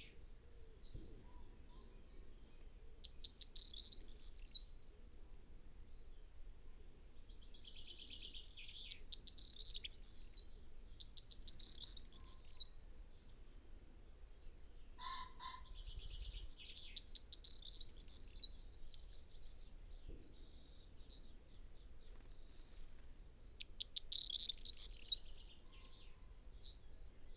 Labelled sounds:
Corn Bunting (Emberiza calandra)
- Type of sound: song